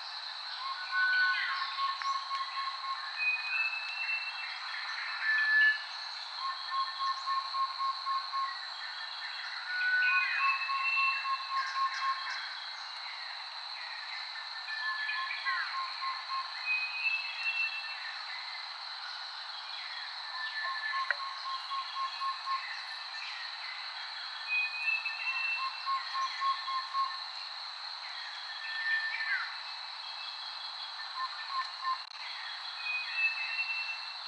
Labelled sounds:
White-spotted Flufftail (Sarothrura pulchra)
- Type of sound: song